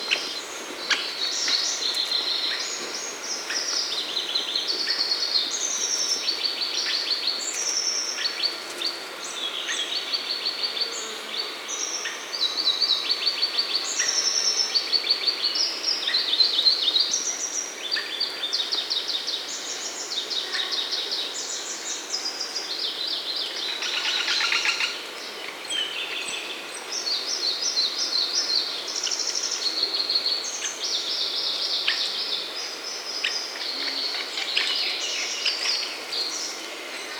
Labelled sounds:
White-backed Woodpecker (Dendrocopos leucotos)
- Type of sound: call, various calls
- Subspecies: uralensis
- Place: Road to Teplie Ozera, Irkutsk Oblast, Russian Federation
- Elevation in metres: 480
- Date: 2019-06-20 05:00